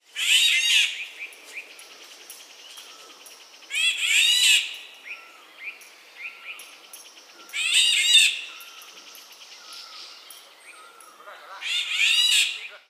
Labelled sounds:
Maroon Oriole (Oriolus traillii)
- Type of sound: call
- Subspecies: traillii
- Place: Laifengshan National Forest Park, China
- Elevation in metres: 1800
- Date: 2019-12-27 08:00